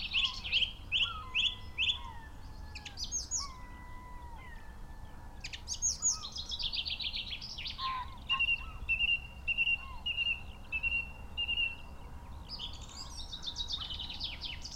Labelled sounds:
Common Chaffinch (Fringilla coelebs)